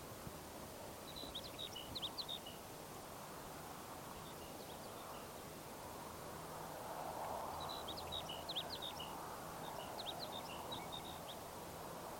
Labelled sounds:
Bell's Sparrow (Artemisiospiza belli)
- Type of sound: song